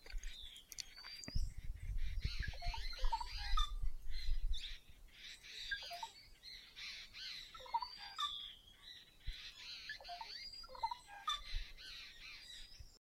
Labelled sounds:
Rufous Treepie (Dendrocitta vagabunda)
- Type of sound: call